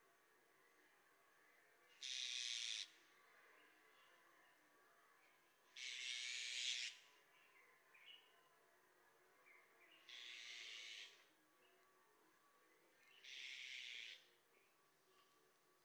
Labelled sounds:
Azure-winged Magpie (Cyanopica cyanus)